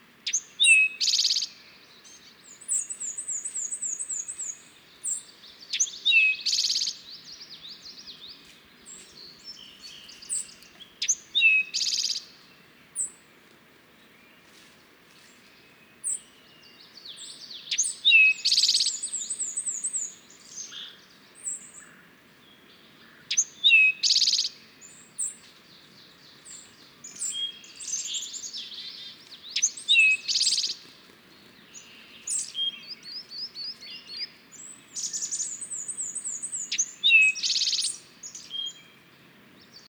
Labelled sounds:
Eastern Towhee (Pipilo erythrophthalmus)
- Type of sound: song